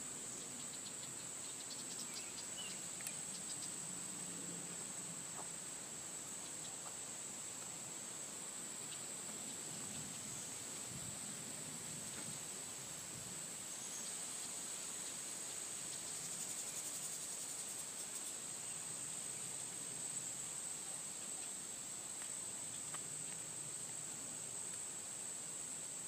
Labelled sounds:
House Wren (Troglodytes aedon)